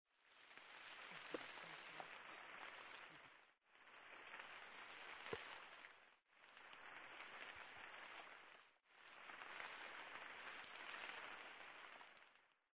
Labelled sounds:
Scarlet-breasted Fruiteater (Pipreola frontalis)
- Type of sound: call, calls
- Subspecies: squamipectus
- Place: Napo: km 11.6 Narupa-Loreto road, Ecuador
- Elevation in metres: 1350